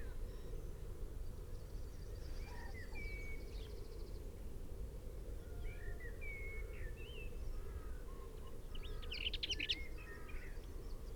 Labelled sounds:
Lesser Whitethroat (Curruca curruca)
- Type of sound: song